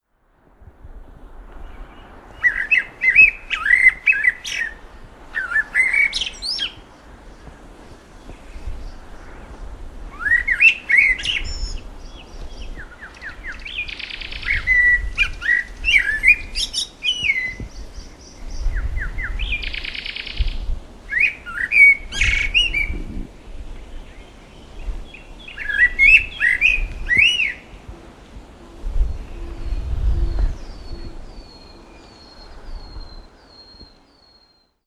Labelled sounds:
Common Blackbird (Turdus merula)
- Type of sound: song
- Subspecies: intermedius
- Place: Aman Kutan, Kashkadarya Province, Uzbekistan
- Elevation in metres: 1600
- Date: 2015-05-25 13:30